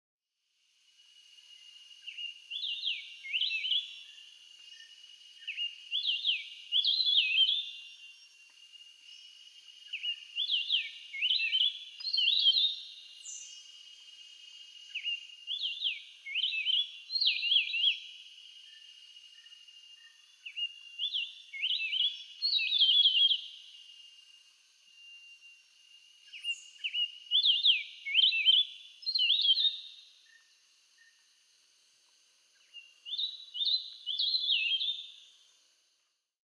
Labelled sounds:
Puff-backed Bulbul (Euptilotus eutilotus)